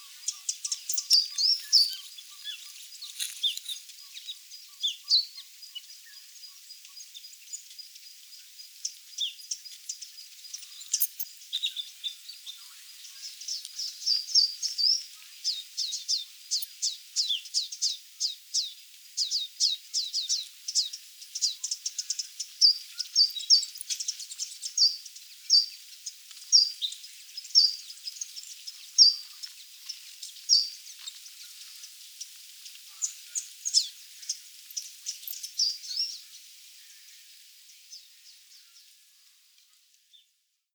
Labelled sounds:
Collared Sunbird (Hedydipna collaris)